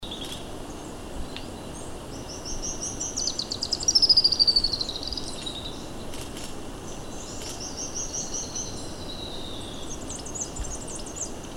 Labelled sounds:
Marcapata Spinetail (Cranioleuca marcapatae)
- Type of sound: begging call, call, song
- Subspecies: weskei
- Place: Apalla-Andamarca Road, About 4 km from Apalla Junin, Peru
- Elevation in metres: 3200
- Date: 2011-01-08 09:30